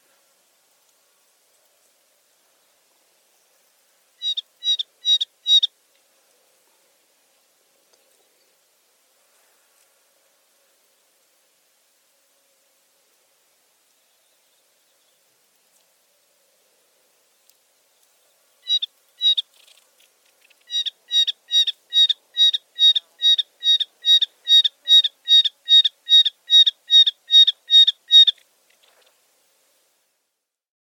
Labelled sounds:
Karoo Eremomela (Eremomela gregalis)